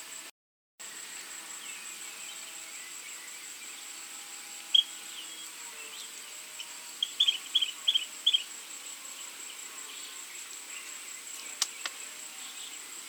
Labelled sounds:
Hangnest Tody-Tyrant (Hemitriccus nidipendulus)